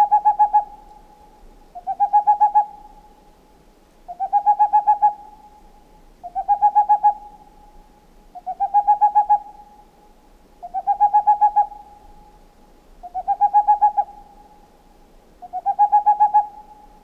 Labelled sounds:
Boreal Owl (Aegolius funereus)
- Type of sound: song